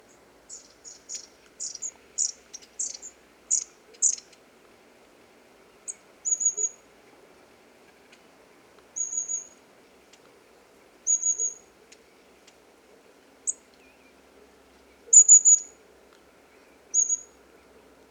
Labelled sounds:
Long-tailed Tit (Aegithalos caudatus)
- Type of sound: call
- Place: Fréjus, Var, Provence-Alpes-Côte d'Azur, France
- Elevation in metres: 90
- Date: 2018-02-14 17:00